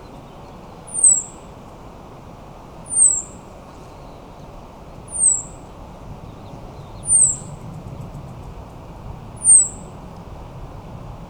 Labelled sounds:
Cirl Bunting (Emberiza cirlus)
- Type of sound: alarm call